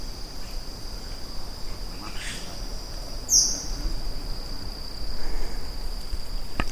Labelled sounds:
Moluccan Starling (Aplonis mysolensis)
- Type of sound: call
- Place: East Morotai, Morotai Island, North Maluku, Indonesia
- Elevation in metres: 360
- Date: 2014-07-05 11:57
- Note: In logged forest